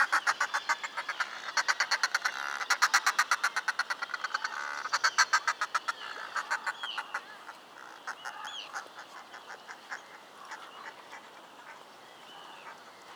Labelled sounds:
Northern Fulmar (Fulmarus glacialis)
- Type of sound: call